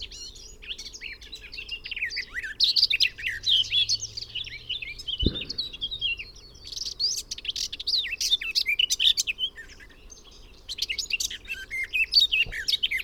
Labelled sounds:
Garden Warbler (Sylvia borin)
- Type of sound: song